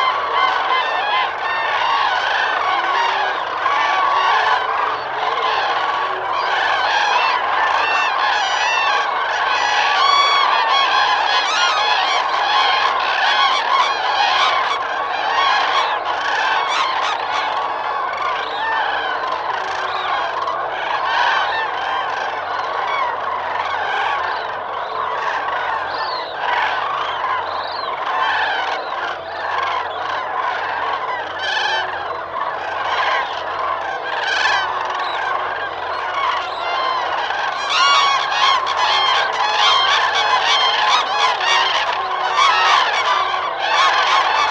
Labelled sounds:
Common Crane (Grus grus)
- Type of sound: call